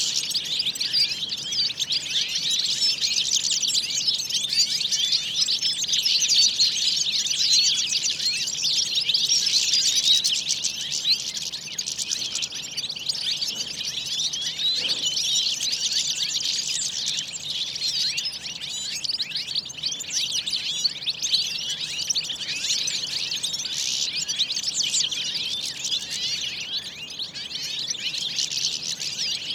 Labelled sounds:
European Goldfinch (Carduelis carduelis)
- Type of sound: song